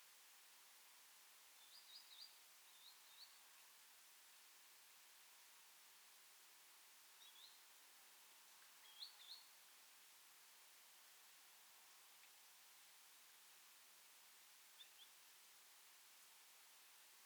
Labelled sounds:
Green Sandpiper (Tringa ochropus)
- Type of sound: flight call, nocturnal flight call
- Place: Oldenburg, Niedersachsen, Germany
- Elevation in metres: 10
- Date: 2021-04-24 02:14